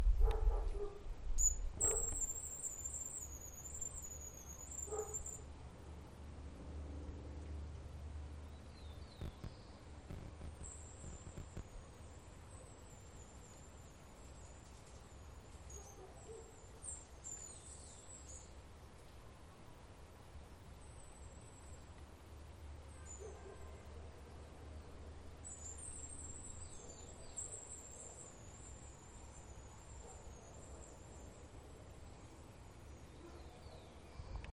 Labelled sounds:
Green-backed Firecrown (Sephanoides sephaniodes)
- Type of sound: song
- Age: adult
- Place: El Quisco Norte, Chile
- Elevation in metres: 1
- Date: 2021-07-26 11:30